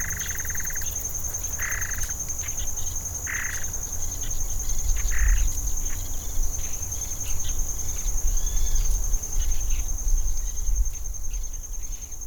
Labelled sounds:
Great Antshrike (Taraba major)
- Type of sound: call